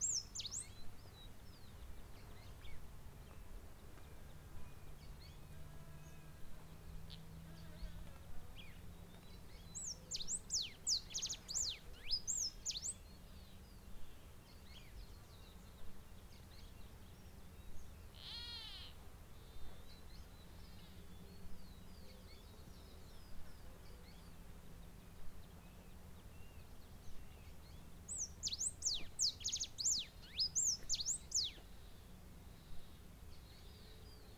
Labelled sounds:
Ringed Warbling Finch (Microspingus torquatus)
- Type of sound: song